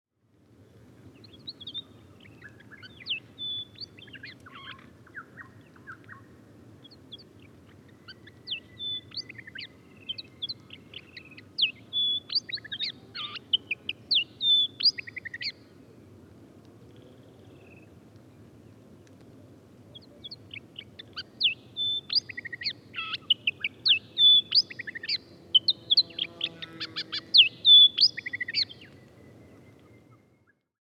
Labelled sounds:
Striated Fieldwren (Calamanthus fuliginosus)
- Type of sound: song
- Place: Lune River, Huon Valley Council, Tasmania, Australia
- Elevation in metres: 50
- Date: 2020-11-16 20:30